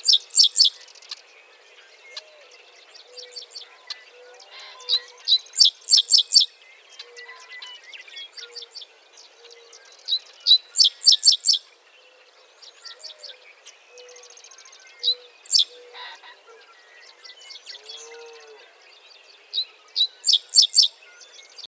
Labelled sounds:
Dickcissel (Spiza americana)
- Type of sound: song